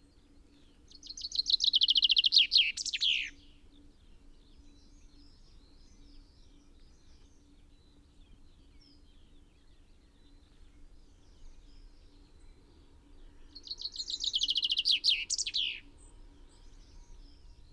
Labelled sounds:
Common Chaffinch (Fringilla coelebs)
- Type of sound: song